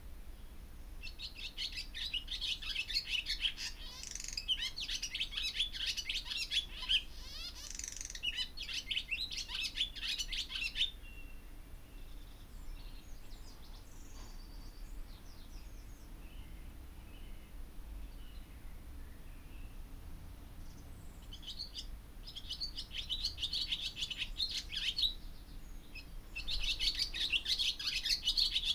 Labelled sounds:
Barn Swallow (Hirundo rustica)
- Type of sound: song